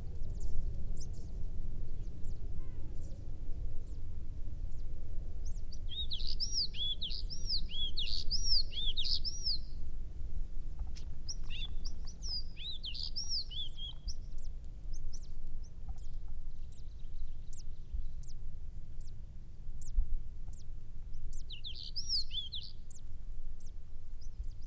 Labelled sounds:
European Stonechat (Saxicola rubicola)
- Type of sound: song